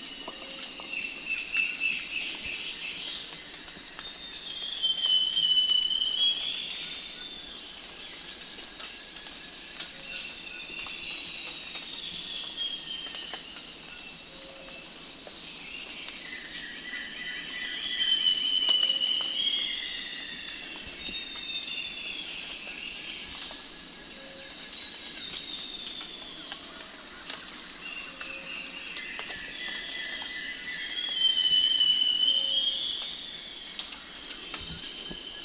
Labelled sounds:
Amazonian Grosbeak (Cyanoloxia rothschildii)
- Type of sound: song